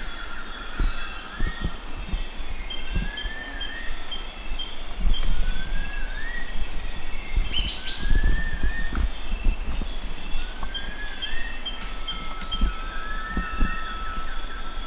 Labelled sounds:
Rufous-tailed Flatbill (Ramphotrigon ruficauda)
- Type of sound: song